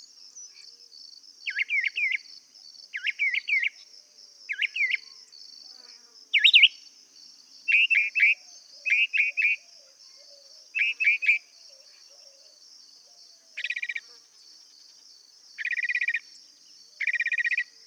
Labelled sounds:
Northern Mockingbird (Mimus polyglottos)